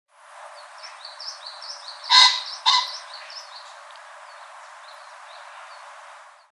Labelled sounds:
Common Pheasant (Phasianus colchicus)
- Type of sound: call, song
- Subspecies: karpowi
- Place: Daejeon, Daejeon, South Korea
- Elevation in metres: 170
- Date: 2014-05-04 11:00